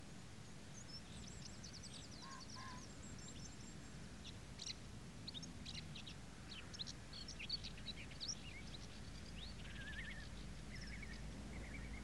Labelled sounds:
Common Whitethroat (Curruca communis)
- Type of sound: imitation, song
- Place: Ballyvoge, Cork, County Cork, Ireland
- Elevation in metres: 50
- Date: 2022-07-06 07:30